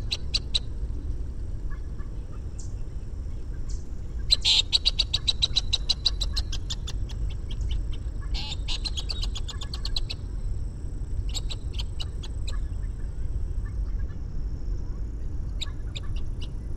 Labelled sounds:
Northern Jacana (Jacana spinosa)
- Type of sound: call